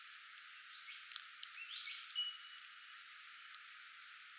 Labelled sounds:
Australian Golden Whistler (Pachycephala pectoralis)
- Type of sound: song
- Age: adult
- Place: Cangai, Clarence Valley Council, New South Wales, Australia
- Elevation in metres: 120
- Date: 2022-07-13 08:00
- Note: Dry sclerophyll forest, severely burnt November 2019 and regenerating. No wind or cloud cover